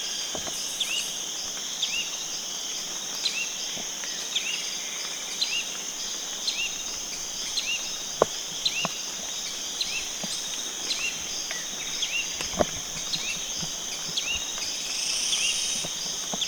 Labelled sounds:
Zimmer's Flatbill (Tolmomyias assimilis)